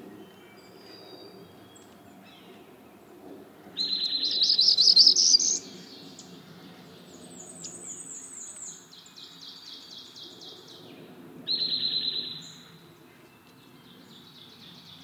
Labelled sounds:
Northern Parula (Setophaga americana)
- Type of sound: song